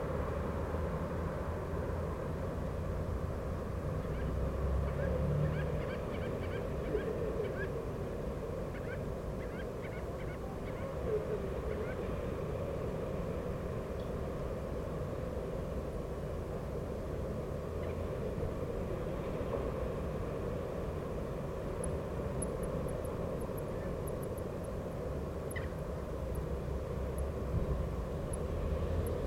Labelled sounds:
Gull-billed Tern (Gelochelidon nilotica)
- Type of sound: nocturnal flight call
- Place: Devesa de L'Albufera, Valencia, Spain
- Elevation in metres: 0
- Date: 2023-05-20 23:30